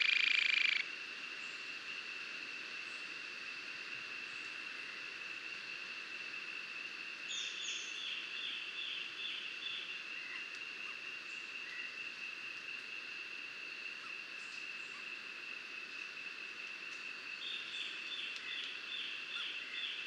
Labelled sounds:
Yellow-billed Jacamar (Galbula albirostris)